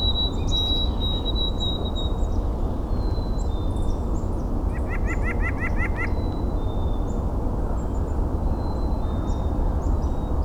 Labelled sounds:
White-breasted Nuthatch (Sitta carolinensis)